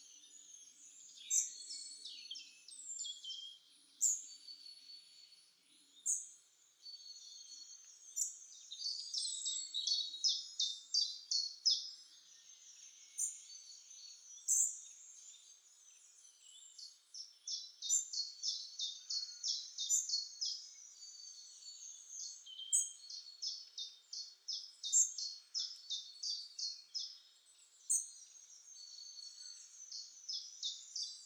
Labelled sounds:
Spotted Flycatcher (Muscicapa striata)
- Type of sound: song